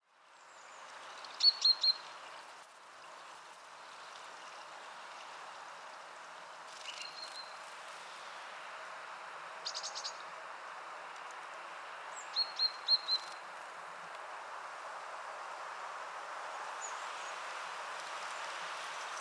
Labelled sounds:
Great Tit (Parus major)
- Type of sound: call
- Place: Hägendorf, Olten, Solothurn, Switzerland
- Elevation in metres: 500
- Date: 2018-01-25 12:29